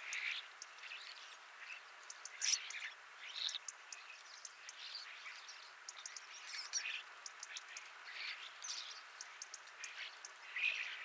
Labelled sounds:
Common Starling (Sturnus vulgaris)